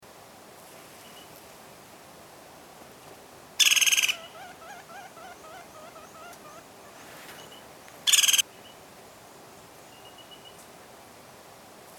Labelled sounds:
Crimson-mantled Woodpecker (Colaptes rivolii)
- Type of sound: call
- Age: adult
- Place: Guasca, Cundinamarca, Colombia
- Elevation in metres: 2900
- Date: 2019-05-19 10:30
- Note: Especie registrada en borde de bosque nativo 2900m